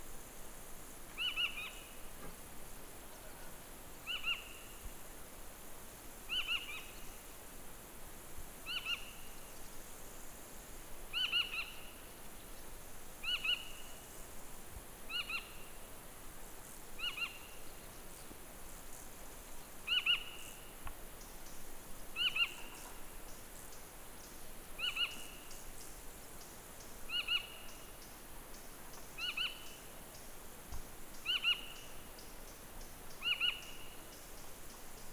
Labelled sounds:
Eurasian Golden Oriole (Oriolus oriolus)
- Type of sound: call
- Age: juvenile
- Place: Dubrava, Brescki rajon, Brest Region, Belarus
- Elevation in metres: 160
- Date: 2022-08-05 19:31
- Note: Hi. What do you think what bird maybe in the background here? I assume it's wren or red-backed shrike